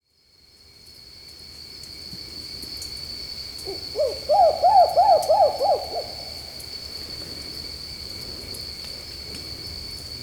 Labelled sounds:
Mottled Owl (Strix virgata)
- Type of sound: call, song
- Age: adult
- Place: Cachoeira do Grotão - CO 1, Brasilia, Federal District, Brazil
- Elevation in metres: 950
- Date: 2024-01-18 04:30
- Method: in the hand
- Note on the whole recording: Cerrado, mata seca; eu chamava outra espécie qdo a virgata começou a vocalizar